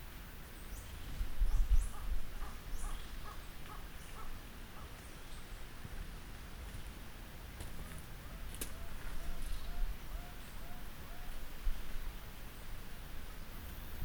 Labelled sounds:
Slaty-tailed Trogon (Trogon massena)
- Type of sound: song